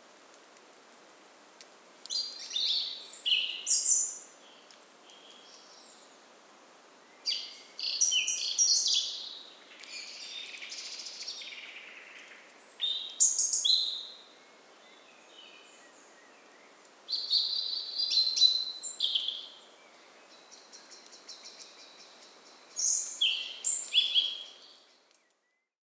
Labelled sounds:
European Robin (Erithacus rubecula)
- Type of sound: song